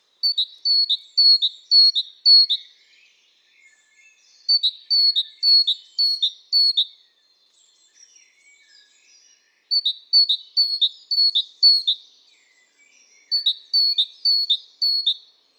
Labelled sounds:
Great Tit (Parus major)
- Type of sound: song
- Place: Ville-d'Avray, Hauts-de-Seine, Île-de-France, France
- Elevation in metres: 130
- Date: 2020-04-04 07:00
- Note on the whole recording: Exemple de chant avec des notes sur deux hauteurs différentes (typique)